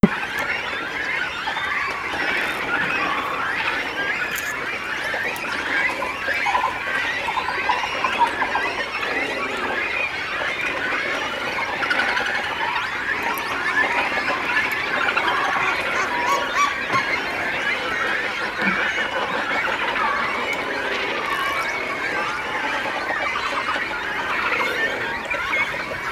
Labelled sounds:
White-breasted Cormorant (Phalacrocorax lucidus)
- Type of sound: begging call, call
- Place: Crescent Island, Lake Naivasha, Nakuru County, Kenya
- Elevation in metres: 1900
- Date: 2022-08-29 08:56
- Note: Same large roost as XC750728 in dead fever trees (Vachellia xanthophloea). Bright, sunny morning, no wind. Recording from video using Canon 90D camera, extracted using Pazera, otherwise unmodified